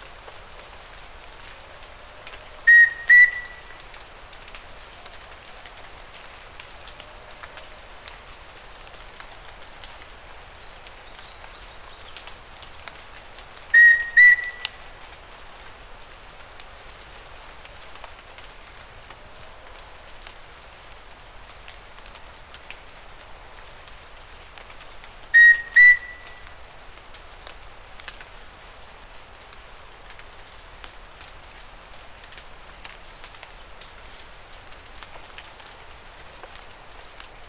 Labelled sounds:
Rufous-breasted Antthrush (Formicarius rufipectus)